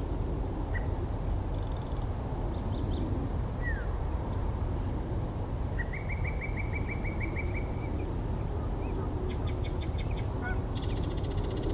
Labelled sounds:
Yellow-breasted Chat (Icteria virens)
- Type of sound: song